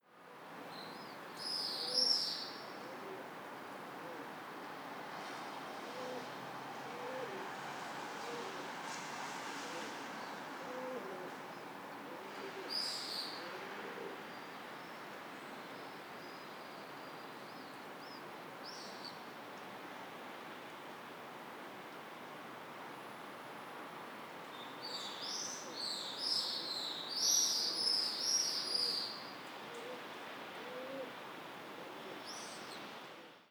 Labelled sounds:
Pallid Swift (Apus pallidus)
- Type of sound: flight call
- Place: Bandar Abbas, Hormozgan Province, Iran
- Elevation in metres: 10
- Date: 2019-12-08 06:15